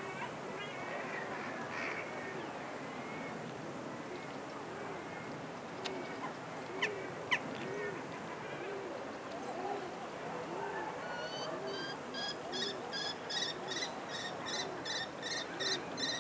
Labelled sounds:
Common Kestrel (Falco tinnunculus)
- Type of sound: call